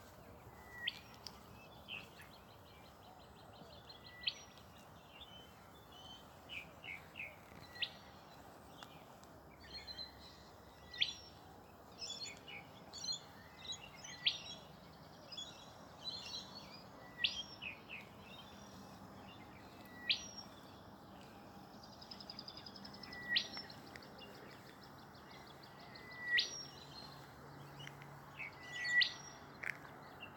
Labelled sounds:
Rufous Whistler (Pachycephala rufiventris)
- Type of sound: call
- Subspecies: rufiventris
- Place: Berry, City of Shoalhaven, New South Wales, Australia
- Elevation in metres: 10
- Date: 2019-11-08 06:51